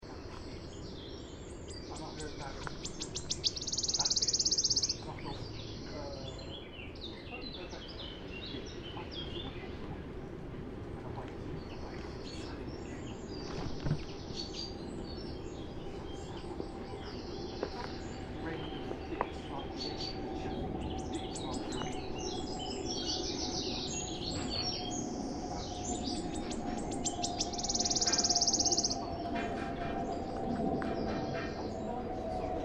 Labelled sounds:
Wood Warbler (Phylloscopus sibilatrix)
- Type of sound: song
- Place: London Borough of Waltham Forest (near London), Greater London, England, United Kingdom
- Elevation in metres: 10
- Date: 2016-04-27 12:30